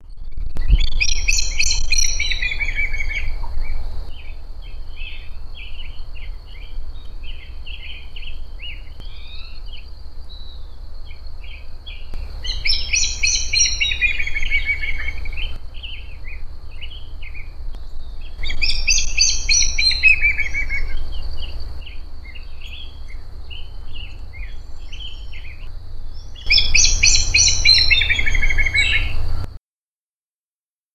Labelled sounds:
Common Black Hawk (Buteogallus anthracinus)
- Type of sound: call
- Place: Albuquerque, Bernalillo County, New Mexico, United States
- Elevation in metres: 1500
- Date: 2016-06-10 10:30
- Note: Location generalized to protect bird. Continuing individual. Seen multiple times and recorded twice; this is the recording from a closer distance (~ 150 feet ?). Bird was perched. Sunny day, temps in high 70s to low 80s F, with light breeze. Bird was photographed by Adam Vesely, who accompanied me at this location. Bird moved periodically from one perch to another. Bird was stationary during this recording, below canopy. Recording was made with Sennheiser boom mic attached to Marantz PMD, in WAV format. Original recording imported into Audacity, where noise was reduced, then the calls were slightly amplified in comparison to background noise and/or intervening non-calling moments. Some intervening sections were removed, so the spacing between the calls should not be interpreted as completely natural, although the calls seemed to be without any particular timing. Converted to mp3 for xeno-canto. These vocalizations might be interpreted as alarm calls due to it detecting our presence. Calls were audible from a distance of at least 300-400 feet. Actual location can be provided to legitimate researchers, but they probably already know the location